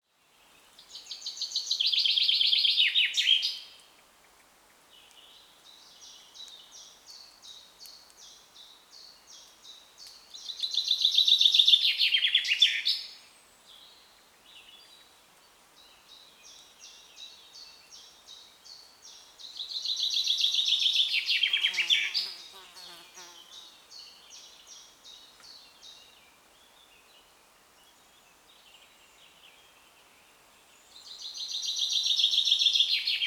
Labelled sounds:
Common Chaffinch (Fringilla coelebs)
- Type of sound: song
- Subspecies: coelebs
- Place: Mazamet, Tarn, Occitanie, France
- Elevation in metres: 1000
- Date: 2021-06-13 10:40
- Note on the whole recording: High-pass filtered (1000Hz, 6dB). r4r + em272 clippy stereo